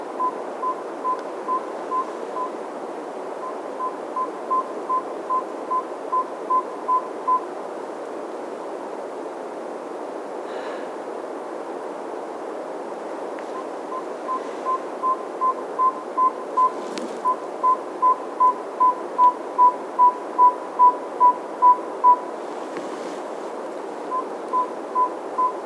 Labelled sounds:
Northern Saw-whet Owl (Aegolius acadicus)
- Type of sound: song
- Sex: male
- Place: Cedar Spring, San Gabriel Mountains, Los Angeles County, California, United States
- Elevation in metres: 2100
- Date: 2020-05-17 20:28
- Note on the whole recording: Male advertising toots. Recorded at a nest cavity. Habitat: open forest with white fir, Jeffrey pine, sugar pine, and incense cedar. Equipment: Sony PCM-M10, Sennheiser ME62, and a Telinga 22 inch parabola mounted on a tripod